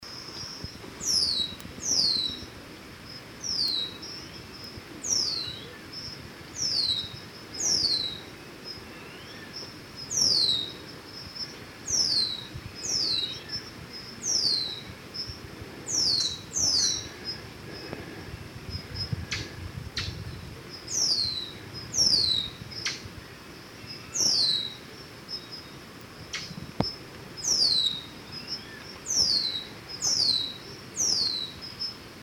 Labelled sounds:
Scrub Blackbird (Dives warczewiczi)
- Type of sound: call
- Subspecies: warczewiczi
- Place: Loja: Celica mts: E Alamor: Tierra Colorada, Ecuador
- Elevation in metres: 1500
- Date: 1991-02-08 17:00